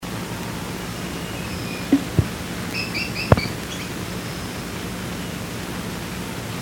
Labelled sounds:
Sulphur-bellied Tyrannulet (Mecocerculus minor)
- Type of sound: call
- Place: Carchi: Loma Laurel, Ecuador
- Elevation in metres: 2350
- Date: 1990-11-21